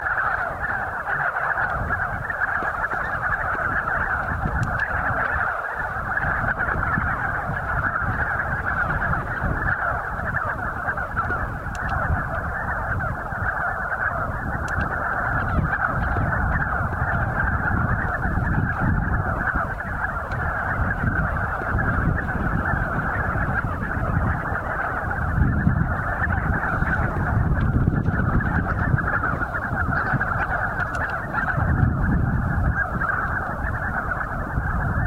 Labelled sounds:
Spotted Sandgrouse (Pterocles senegallus)
- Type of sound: call
- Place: Errachidia Province, Drâa-Tafilalet, Morocco
- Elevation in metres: 750
- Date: 2017-04-06 07:00